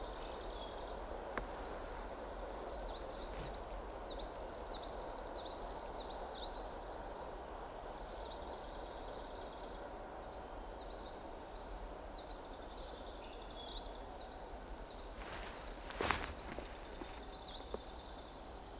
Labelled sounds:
Yellow-browed Warbler (Phylloscopus inornatus)
- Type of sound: song